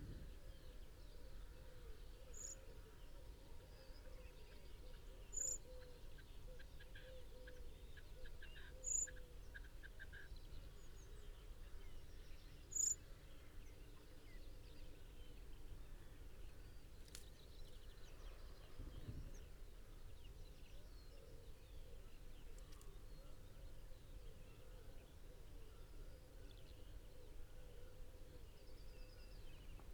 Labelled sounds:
Common Blackbird (Turdus merula)
- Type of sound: call